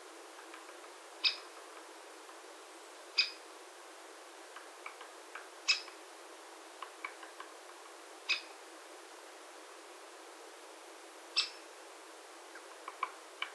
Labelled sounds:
Great Spotted Woodpecker (Dendrocopos major)